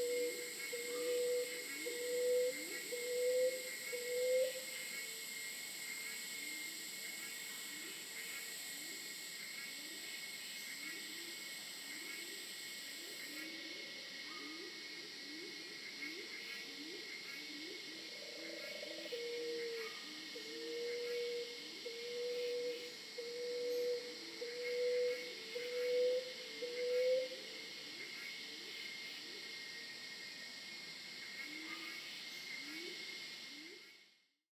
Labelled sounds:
Pacific Emerald Dove (Chalcophaps longirostris)
- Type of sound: song